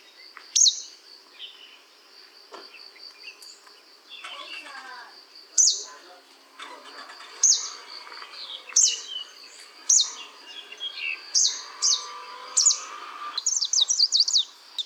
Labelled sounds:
Greenish Warbler (Phylloscopus trochiloides)